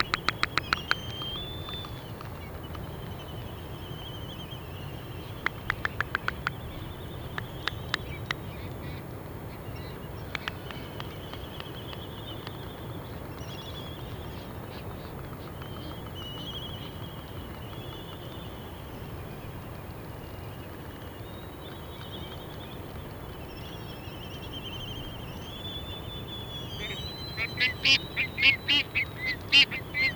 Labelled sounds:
Black-footed Albatross (Phoebastria nigripes)
- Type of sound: call